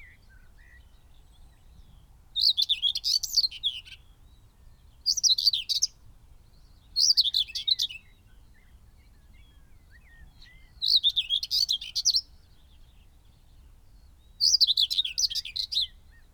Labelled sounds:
Common Whitethroat (Curruca communis)
- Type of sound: song